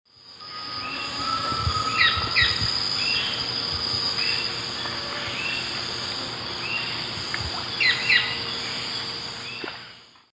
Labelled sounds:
Johannes's Tody-Tyrant (Hemitriccus iohannis)
- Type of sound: call
- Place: Loreto: 'Yavari Camp 1', ca. 30 km NE of Colonia Angamos, Peru
- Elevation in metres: 125